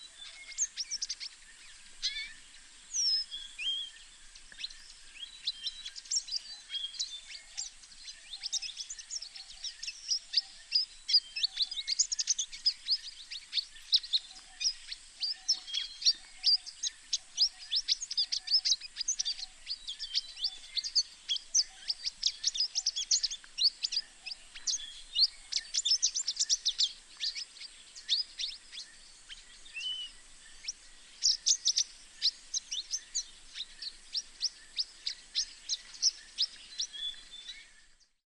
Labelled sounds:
Pin-tailed Whydah (Vidua macroura)
- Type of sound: song